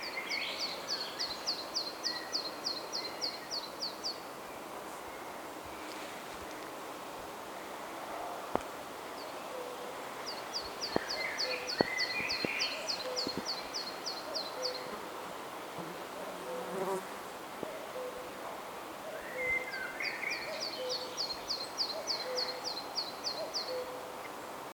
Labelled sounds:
Common Chiffchaff (Phylloscopus collybita)
- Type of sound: song
- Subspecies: tristis
- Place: Bytom-Miechowice, Bytom, śląskie, Poland
- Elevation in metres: 320
- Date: 2017-06-06 09:00
- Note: The same bird as on rec. XC375110. It's the second type of its song which it sometimes used instead of of the main song